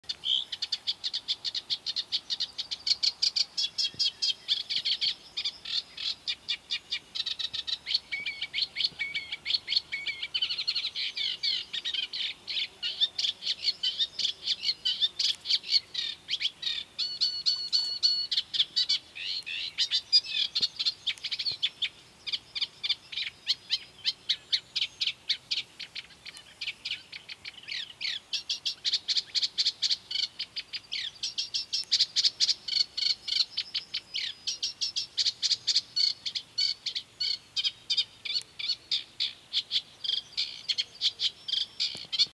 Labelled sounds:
Eurasian Reed Warbler (Acrocephalus scirpaceus)
- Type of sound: song
- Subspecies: scirpaceus
- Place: Svatý Mikuláš, Kutná Hora District, Central Bohemian Region, Czech Republic
- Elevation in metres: 200
- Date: 2015-07-12 05:30